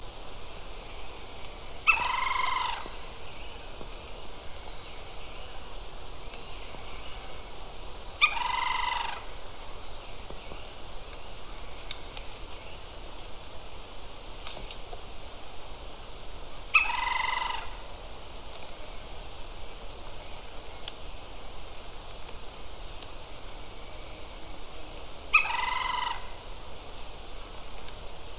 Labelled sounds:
Lineated Woodpecker (Dryocopus lineatus)
- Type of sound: call
- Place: Tabajos tracks, Sao Gabriel da Cachoeira, Amazonas, Brazil
- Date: 2006-07-24 11:00
- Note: ID certainty 100%. (Archiv. tape 394 side A track 14 seq. A)